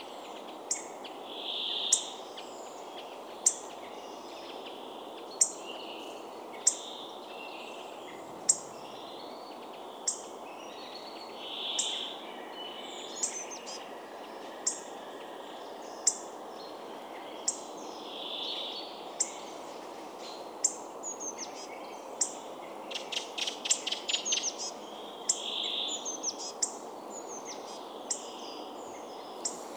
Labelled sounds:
Hawfinch (Coccothraustes coccothraustes)
- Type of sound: call
- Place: Baggböle, Umeå, Västerbottens län, Sweden
- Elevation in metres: 10
- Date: 2017-05-11 08:00